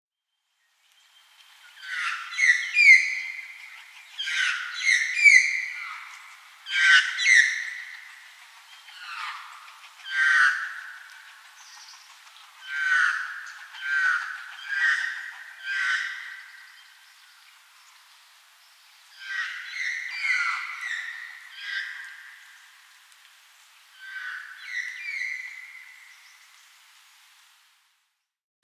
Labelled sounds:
Australian Magpie (Gymnorhina tibicen)
- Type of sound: flight call
- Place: Blue Mountains National Park South, New South Wales, Australia
- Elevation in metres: 600
- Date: 2015-05-17 08:30